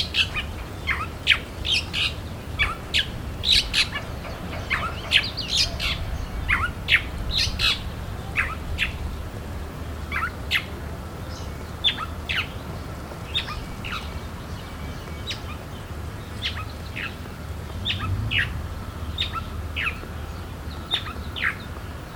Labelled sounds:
San Cristobal Mockingbird (Mimus melanotis)
- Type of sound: song